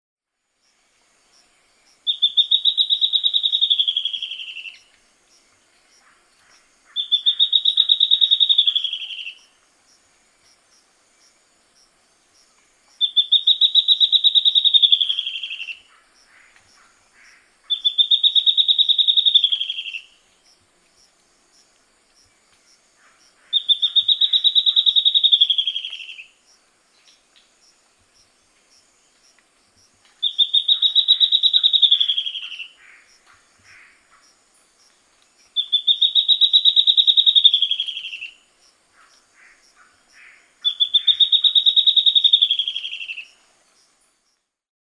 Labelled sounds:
Rufous-faced Antbird (Myrmelastes rufifacies)
- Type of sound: song
- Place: Cristalino Jungle Lodge, MT, Brazil
- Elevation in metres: 200
- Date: 2011-09-01 15:50
- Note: In response to playback of own voice